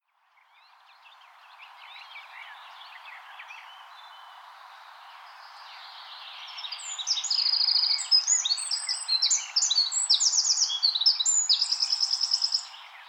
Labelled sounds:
Eurasian Wren (Troglodytes troglodytes)
- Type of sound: song
- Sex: male
- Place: Sandemar, Sweden
- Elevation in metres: 10
- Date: 2020-06-05 08:30